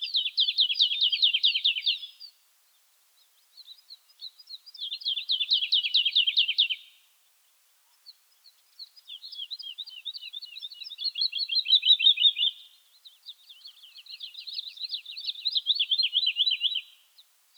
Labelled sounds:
Woodlark (Lullula arborea)
- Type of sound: song